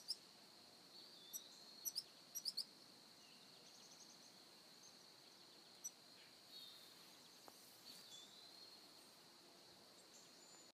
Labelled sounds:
American Goldfinch (Spinus tristis)
- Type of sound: call